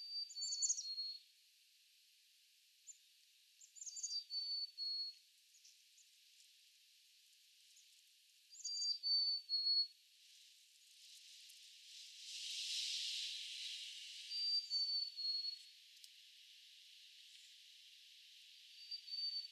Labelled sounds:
Mountain Chickadee (Poecile gambeli)